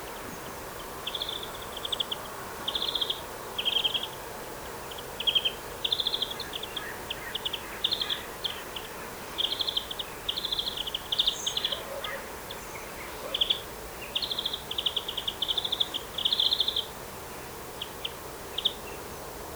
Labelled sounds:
European Greenfinch (Chloris chloris)
- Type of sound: call, flight call
- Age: adult
- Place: Vindbron (near Uppsala), Uppsala, Uppsala län, Sweden
- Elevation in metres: 0
- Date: 2024-01-28 09:15
- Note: Some birds flying around and feeding in a tree